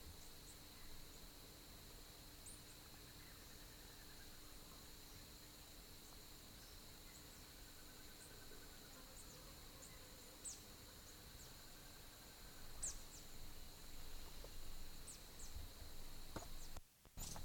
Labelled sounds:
Chiribiquete Emerald (Chlorostilbon olivaresi)